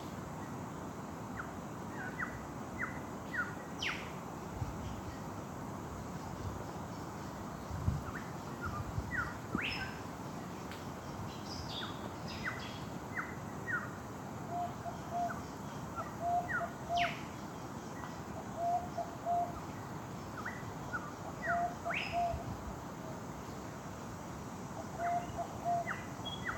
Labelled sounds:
Mangrove Golden Whistler (Pachycephala melanura)
- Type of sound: song